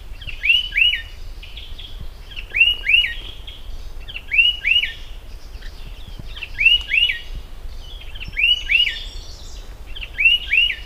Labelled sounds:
Red-tailed Vanga (Calicalicus madagascariensis)
- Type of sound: song